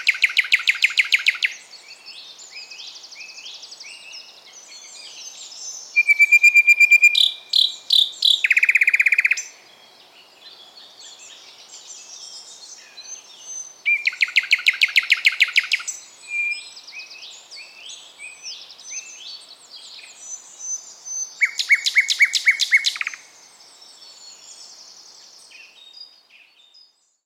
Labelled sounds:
Thrush Nightingale (Luscinia luscinia)
- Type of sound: song